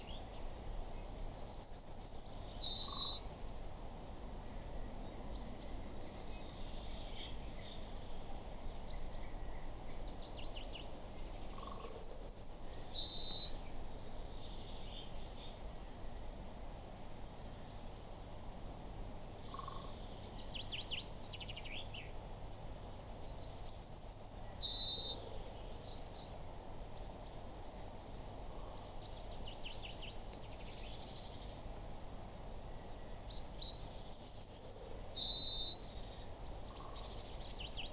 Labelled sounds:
Yellowhammer (Emberiza citrinella)
- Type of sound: song
- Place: Baggböle, Umeå Municipality, Västerbotten County, Sweden
- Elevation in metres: 10
- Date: 2023-04-16 07:35